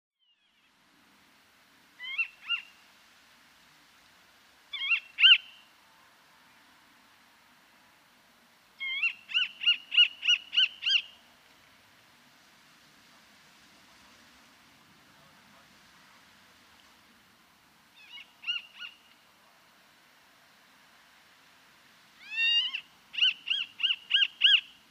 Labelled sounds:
Roadside Hawk (Rupornis magnirostris)
- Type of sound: Call
- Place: Embalse de Tominé, Cundinamarca, Colombia
- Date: 2021-11-27 11:00
- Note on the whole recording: Calls of two soaring birds